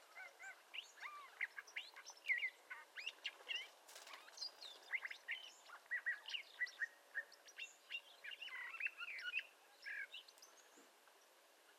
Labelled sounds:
Curve-billed Thrasher (Toxostoma curvirostre)